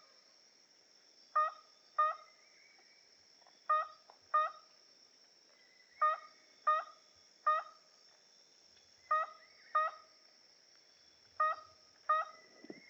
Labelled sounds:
Slaty-legged Crake (Rallina eurizonoides)
- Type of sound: song